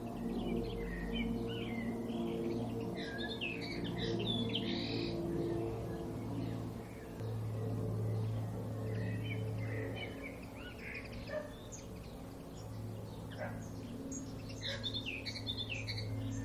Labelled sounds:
Common Linnet (Linaria cannabina)
- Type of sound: call, song
- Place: Region Hannover (near Uetze), Niedersachsen, Germany
- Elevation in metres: 60
- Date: 2021-06-01 13:20
- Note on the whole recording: Tascam DR-05X – recording not modified. Habitat: village gardens